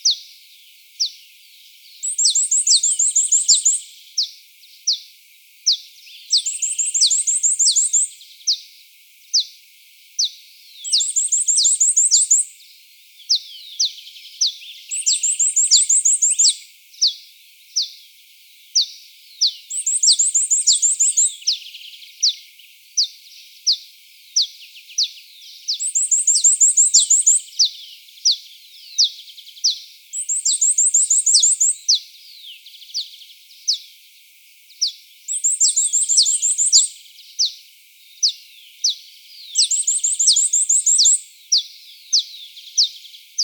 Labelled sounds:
Fawn-breasted Tanager (Pipraeidea melanonota)
- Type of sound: song